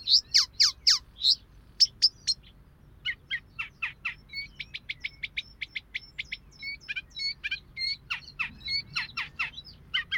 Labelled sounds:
Eurasian Reed Warbler (Acrocephalus scirpaceus)
- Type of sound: song